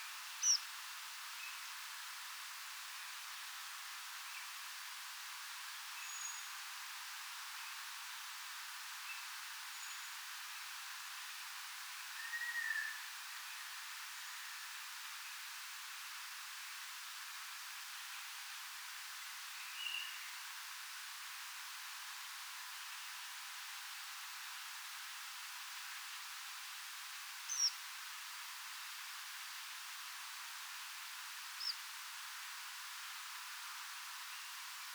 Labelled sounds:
Tree Pipit (Anthus trivialis)